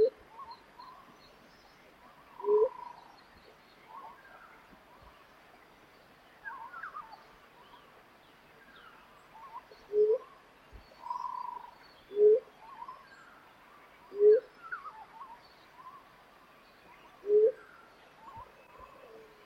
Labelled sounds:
Wetar Ground Dove (Pampusana hoedtii)
- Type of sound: km from Indonesia in East Timor. ? song